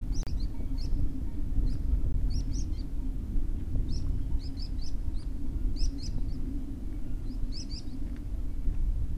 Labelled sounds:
Water Pipit (Anthus spinoletta)
- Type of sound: flight call
- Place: Sölden, Imst District, Tyrol, Austria
- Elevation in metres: 2500
- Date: 2014-08-02 13:26